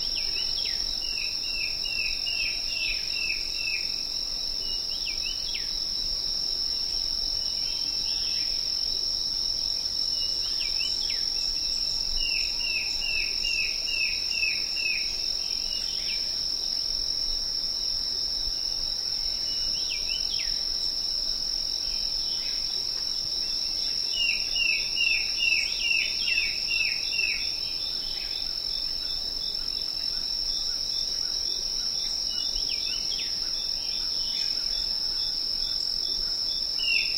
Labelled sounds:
Blue-lored Antbird (Percnostola immaculata)
- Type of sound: song
- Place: Otanche, Boyacá, Otanche, La Ye, Serranía de las Quinchas, Colombia
- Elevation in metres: 1450
- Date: 2006-01-07 6:35